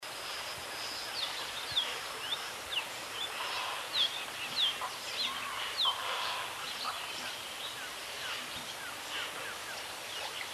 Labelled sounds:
Crimson-fronted Cardinal (Paroaria baeri)
- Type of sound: song
- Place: Barreira do Campo, Rio Araguaia, Santana do Araguaia, Pará, Brazil
- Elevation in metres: 170
- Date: 2004-04-28 9:50
- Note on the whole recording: DCB 470-20